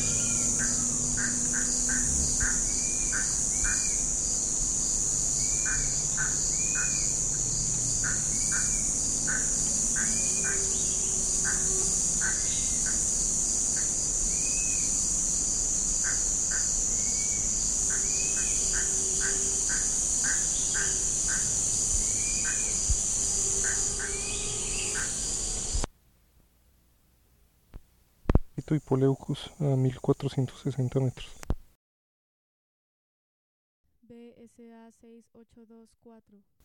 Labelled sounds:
White-mantled Barbet (Capito hypoleucus)
- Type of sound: call